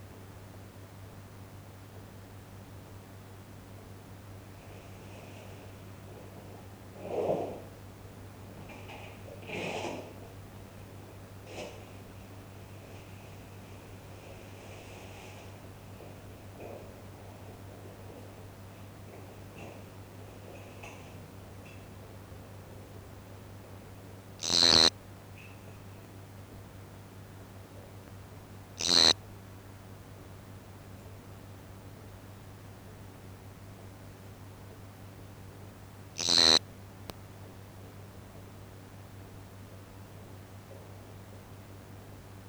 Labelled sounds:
Cyprian Stripe-headed Cricket (Modicogryllus cyprius)
- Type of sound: calling song